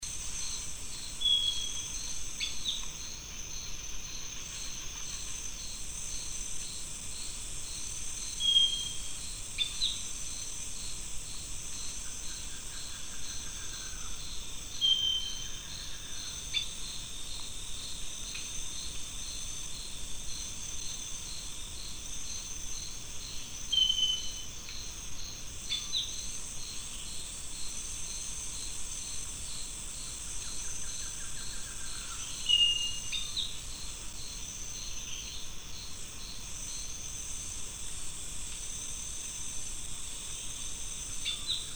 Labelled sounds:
Southern Nightingale-Wren (Microcerculus marginatus)
- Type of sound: song
- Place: Estacion La Pradera (parte alta), Municipio Don Matias, Antioquia, Colombia
- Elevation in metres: 1550
- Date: 2000-06-19 11:20
- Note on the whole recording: First notes missing